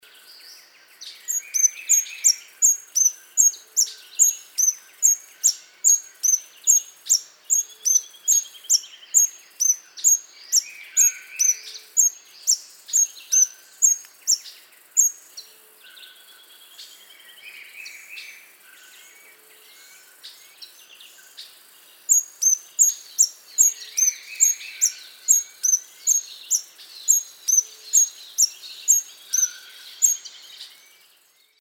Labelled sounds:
Scale-throated Hermit (Phaethornis eurynome)
- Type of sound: song
- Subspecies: eurynome
- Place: Serra da Bocaina. Casa da Bocaina, Brazil
- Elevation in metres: 1350
- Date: 2005-01-24 06:56
- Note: Casa da Bocaina. Montane forest. Perched on fallen branch, 50 cm above ground